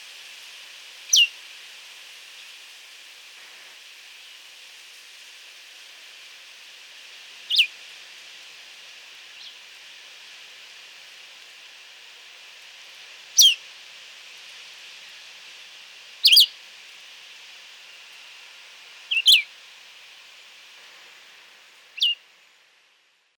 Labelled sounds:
Noronha Vireo (Vireo gracilirostris)
- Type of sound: song